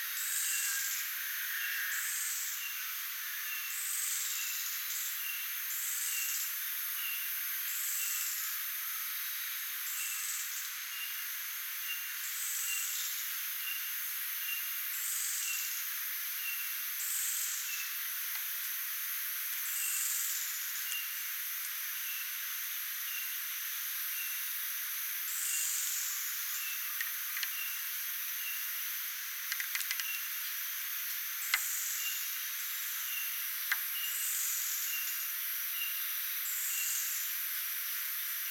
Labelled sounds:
Swynnerton's Robin (Swynnertonia swynnertoni)
- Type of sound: alarm call